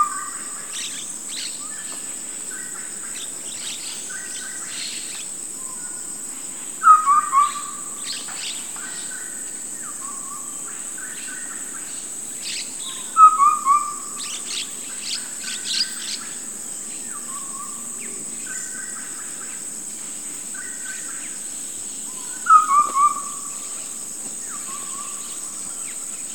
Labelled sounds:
Sunda Scimitar Babbler (Pomatorhinus bornensis)
- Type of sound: song